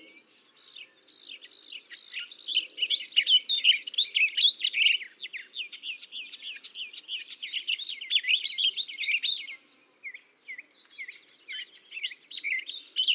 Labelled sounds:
Warbling Vireo (Vireo gilvus)
- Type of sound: song